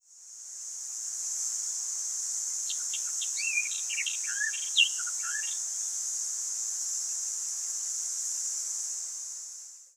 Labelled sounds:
Eastern Orphean Warbler (Curruca crassirostris)
- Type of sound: subsong
- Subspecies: jerdoni
- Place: Miron Camp, Dashmandy, Балҷувон, Вилояти Хатлон, Tajikistan
- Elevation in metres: 2400
- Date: 2023-06-13 08:30